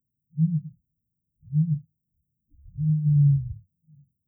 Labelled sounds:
Common Ostrich (Struthio camelus)
- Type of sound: call
- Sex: male
- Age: adult
- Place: Valley Mills, Bosque County, Texas, United States
- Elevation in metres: 200
- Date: 2021-10-28